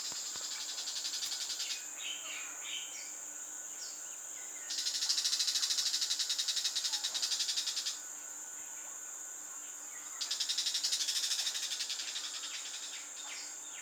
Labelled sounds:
Tiger Shrike (Lanius tigrinus)
- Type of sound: call
- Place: Kranji Marshes, Singapore
- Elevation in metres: 10
- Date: 2023-03-19 08:30